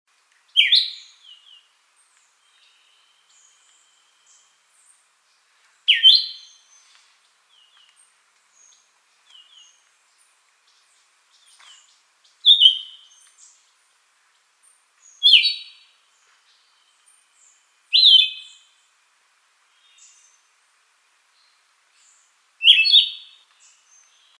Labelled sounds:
Andean Solitaire (Myadestes ralloides)
- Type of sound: song
- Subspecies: venezuelensis
- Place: Yacambu NP, Lara, Venezuela
- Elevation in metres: 1500
- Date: 2009-02-19